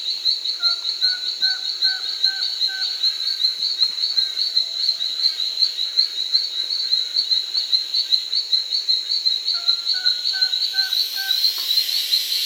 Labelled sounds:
White-shouldered Antshrike (Thamnophilus aethiops)
- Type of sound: song